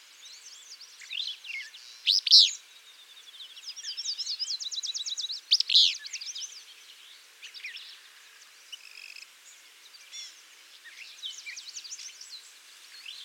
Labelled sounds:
Willow Flycatcher (Empidonax traillii)
- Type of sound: song